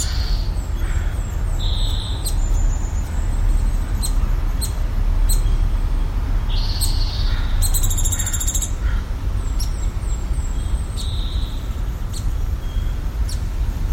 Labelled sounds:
Downy Woodpecker (Dryobates pubescens)